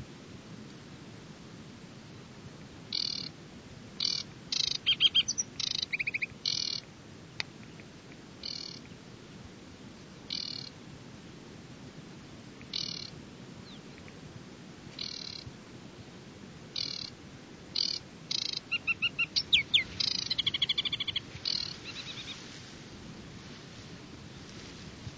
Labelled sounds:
Aquatic Warbler (Acrocephalus paludicola)
- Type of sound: song